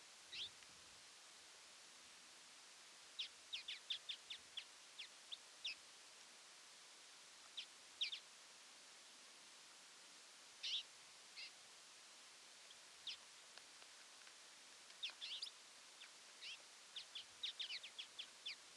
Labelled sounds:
Twite (Linaria flavirostris)